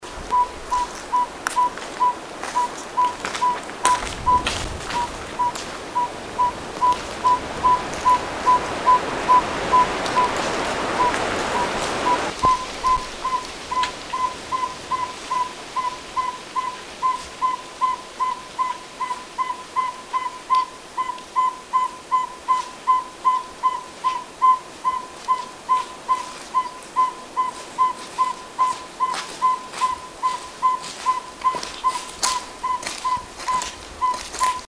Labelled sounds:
Unspotted Saw-whet Owl (Aegolius ridgwayi)
- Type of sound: song
- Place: Volcan Irazu National Park, Costa Rica
- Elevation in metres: 3400
- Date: 2014-01-06 21:30
- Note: song from a bird in oak woodland next to a potato field